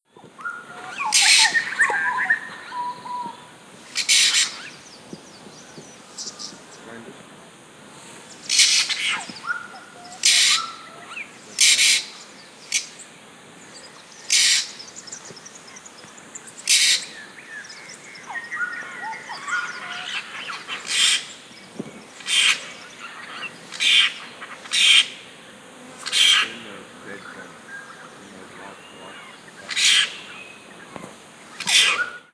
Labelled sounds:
Apostlebird (Struthidea cinerea)
- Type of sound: alarm call
- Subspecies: cinerea
- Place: Stackpoole Nature Reserve, Goolgowi, New South Wales, Australia
- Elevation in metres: 140
- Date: 2014-09-29 08:30